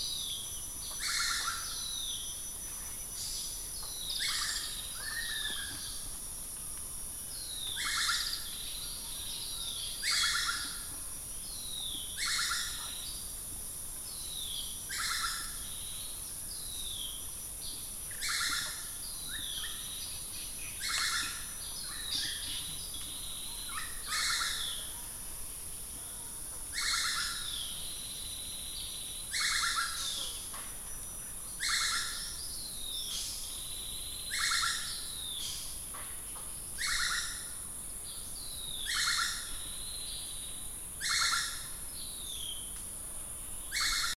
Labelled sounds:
Great Slaty Woodpecker (Mulleripicus pulverulentus)
- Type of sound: call